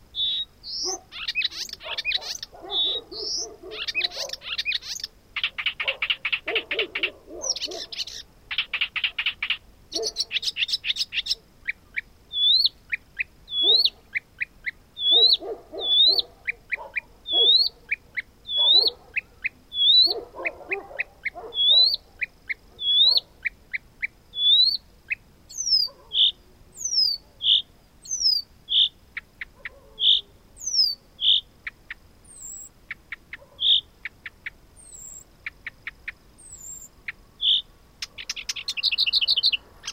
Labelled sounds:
Blyth's Reed Warbler (Acrocephalus dumetorum)
- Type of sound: song